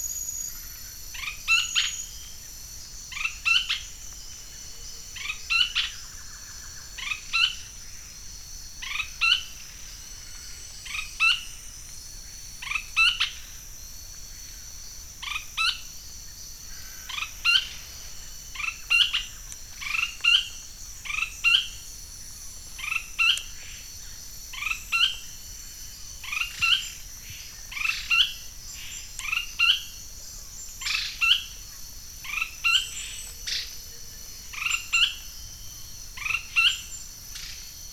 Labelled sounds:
Chestnut-throated Spinetail (Synallaxis cherriei)
- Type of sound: song